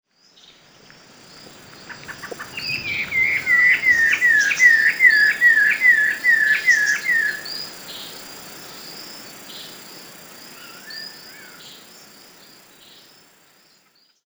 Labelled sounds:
Rufous-bellied Thrush (Turdus rufiventris)
- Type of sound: chamado estranho
- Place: Parque Estadual de Intervales, Brazil
- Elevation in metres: 950
- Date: 2018-01-24 18:45